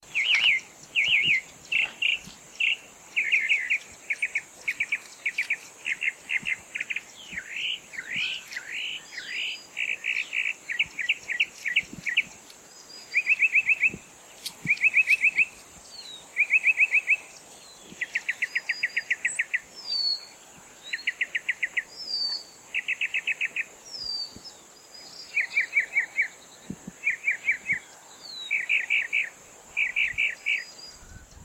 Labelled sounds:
Tropical Mockingbird (Mimus gilvus)
- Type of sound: call, song
- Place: Namasigüe, Honduras
- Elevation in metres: 30
- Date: 2014-12-13 08:30